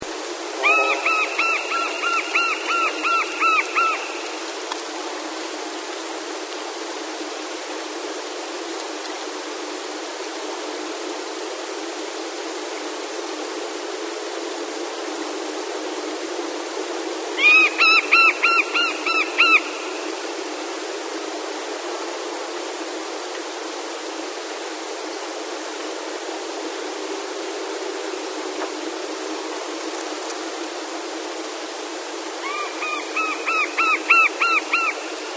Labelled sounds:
Variable Hawk (Geranoaetus polyosoma)
- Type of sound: call
- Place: Old rd Cochabamba - V. Tunari, Camp 1; Carrasco NP, Cochabamba, Bolivia
- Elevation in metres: 2500
- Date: 1996-01-07 16:28
- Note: While soaring